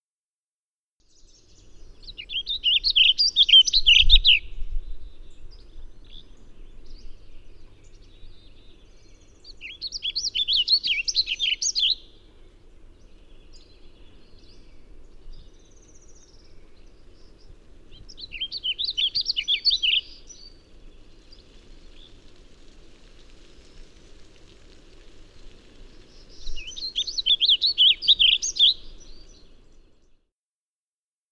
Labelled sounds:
Warbling Vireo (Vireo gilvus)
- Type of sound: song
- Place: Fraser-Fort George C, Fraser-Fort George, British Columbia, Canada
- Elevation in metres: 900
- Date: 2018-05-12 09:30
- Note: Recorded in mixed forest roadside. Wind started to pick-up